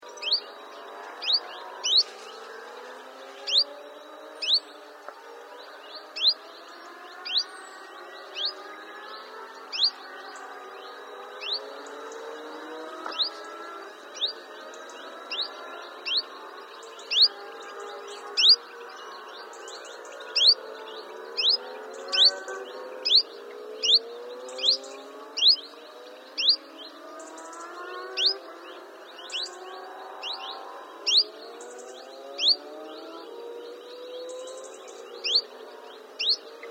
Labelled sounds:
Common Chiffchaff (Phylloscopus collybita)
- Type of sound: call
- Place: Llacunes de Montral, Spain
- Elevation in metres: 240
- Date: 2014-11-02 09:50